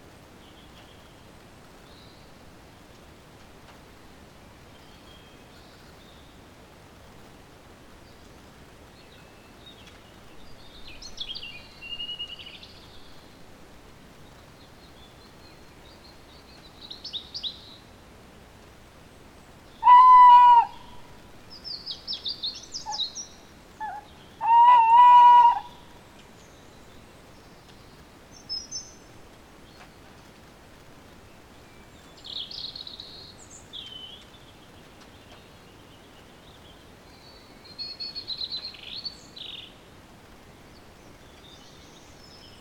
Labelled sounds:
Tawny Owl (Strix aluco)
- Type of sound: song